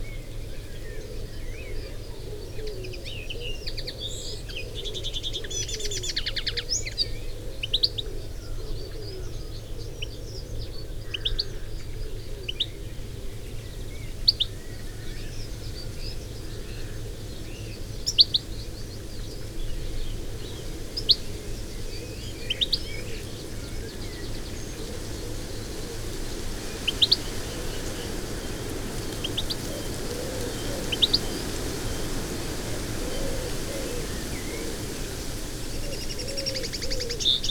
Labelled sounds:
Common Linnet (Linaria cannabina)
- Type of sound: song